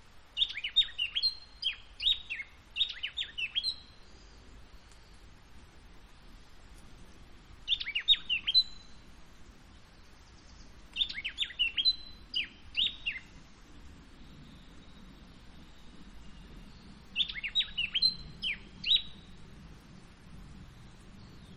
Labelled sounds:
Grey-breasted Wood Wren (Henicorhina leucophrys)
- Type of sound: song